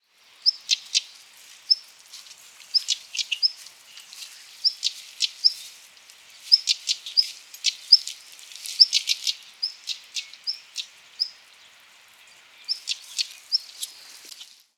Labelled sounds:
European Stonechat (Saxicola rubicola)
- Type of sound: call
- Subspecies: rubicola
- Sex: male
- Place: Serranía de Ronda (near Gaucín), Málaga, Andalucía, Spain
- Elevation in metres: 200
- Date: 2016-03-21 15:00